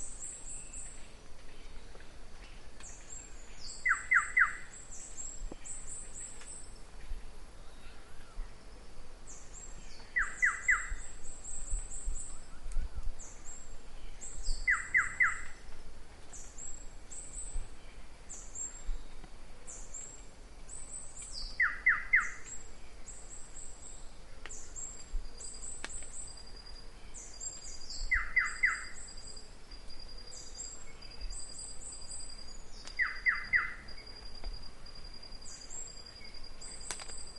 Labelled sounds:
Long-billed Wren (Cantorchilus longirostris)
- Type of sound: call